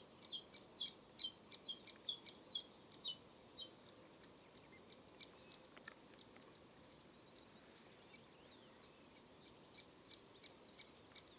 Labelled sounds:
Bluethroat (Luscinia svecica)
- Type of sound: song